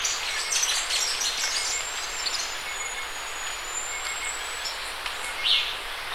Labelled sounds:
Golden-breasted Fruiteater (Pipreola aureopectus)
- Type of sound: call
- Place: Colonia Tovar area, Aragua, Venezuela
- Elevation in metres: 1800
- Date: 1997-03-01 10:00
- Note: ID certainty 100%. (Archiv. tape 53 side B track 24 seq. A)